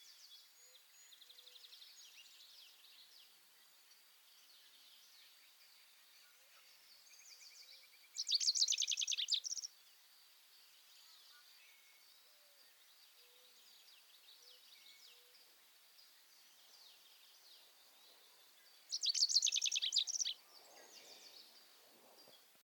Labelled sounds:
Rufous-crowned Sparrow (Aimophila ruficeps)
- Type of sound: song